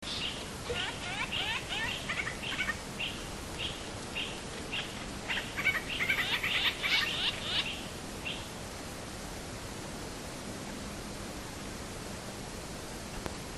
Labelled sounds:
Grey-olive Greenbul (Phyllastrephus cerviniventris)
- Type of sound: song
- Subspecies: cerviniventris
- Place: Sultan Hamud, Kenya
- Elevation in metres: 1450
- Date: 2011-01-24 10:00